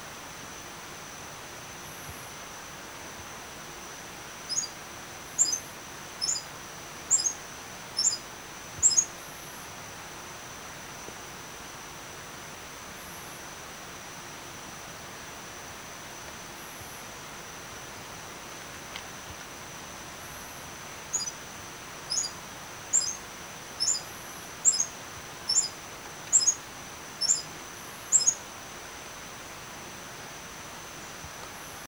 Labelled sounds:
Streak-necked Flycatcher (Mionectes striaticollis)
- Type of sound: song